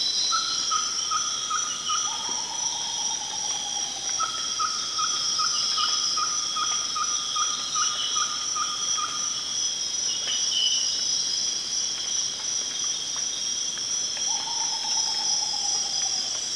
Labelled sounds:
Ferruginous Pygmy Owl (Glaucidium brasilianum)
- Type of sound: song